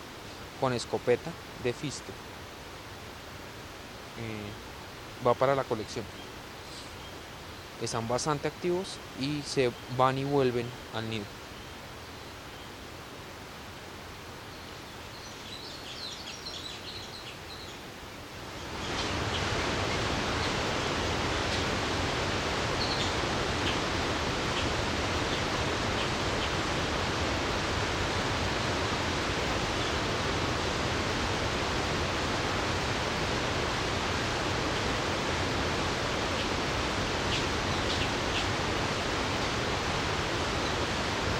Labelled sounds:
Colombian Mountain Grackle (Macroagelaius subalaris)